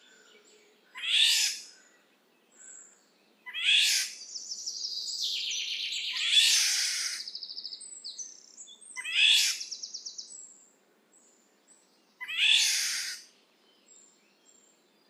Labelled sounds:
Eurasian Golden Oriole (Oriolus oriolus)
- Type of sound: call
- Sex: male
- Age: adult
- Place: Oder-Spree (near Storkow (Mark)), Brandenburg, Germany
- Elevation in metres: 40
- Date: 2020-06-27 06:22